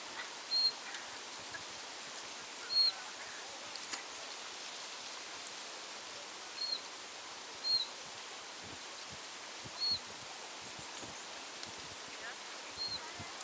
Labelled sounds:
Common Chiffchaff (Phylloscopus collybita)
- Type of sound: call
- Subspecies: tristis
- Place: Arrondissement Antwerpen (near Kalmthout), Antwerp, Flanders, Belgium
- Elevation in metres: 20
- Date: 2022-11-14 10:00